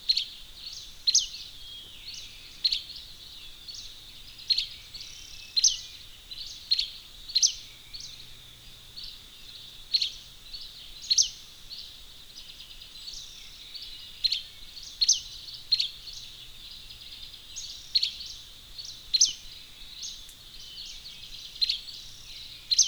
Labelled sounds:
Buff-breasted Flycatcher (Empidonax fulvifrons)
- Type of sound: dawn song